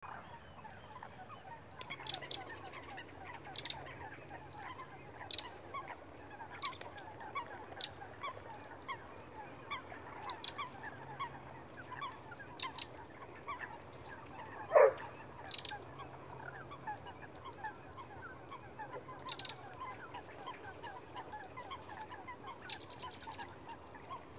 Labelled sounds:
Eurasian Wren (Troglodytes troglodytes)
- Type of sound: alarm call
- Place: Arles, Bouches-du-Rhone, Provence-Alpes-Côte d'Azur, France
- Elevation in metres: 0
- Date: 1993-12-13 09:30